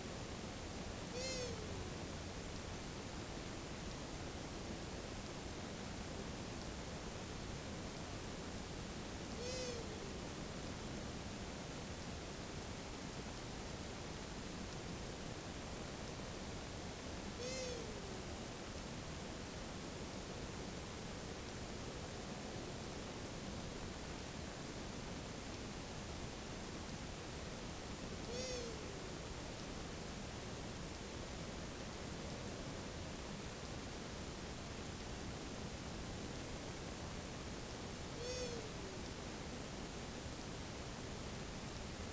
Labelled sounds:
Long-eared Owl (Asio otus)
- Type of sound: song